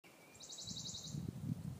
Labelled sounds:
Western Bonelli's Warbler (Phylloscopus bonelli)
- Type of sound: song
- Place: Fie' allo Sciliar, Provincia di Bolzano - Alto Adige, Trentino-Alto Adige, Italy
- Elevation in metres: 1000
- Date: 2016-04-21 15:30